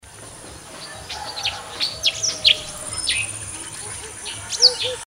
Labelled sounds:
Northern Grey-headed Sparrow (Passer griseus)
- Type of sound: call
- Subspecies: griseus
- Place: Njotin agricultural fields 1, Njotin, Cameroon
- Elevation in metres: 2300
- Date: 2012-04-06